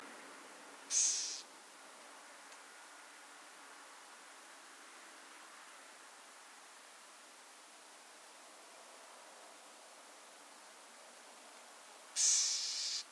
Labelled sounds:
Black-tailed Gnatcatcher (Polioptila melanura)
- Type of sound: call
- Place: Lake Havasu, Mohave County, Arizona, United States
- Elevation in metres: 140
- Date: 2013-01-23 12:30
- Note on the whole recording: Male calling after a bout of singing (XC119772). The bird calling in the background appeared to be this bird's mate